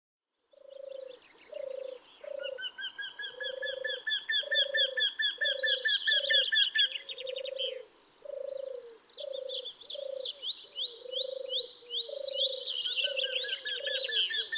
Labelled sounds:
Eurasian Wryneck (Jynx torquilla)
- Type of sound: song
- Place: Fagne de Malchamps, Liège, Wallonie, Belgium
- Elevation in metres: 550
- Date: 2021-05-12 08:30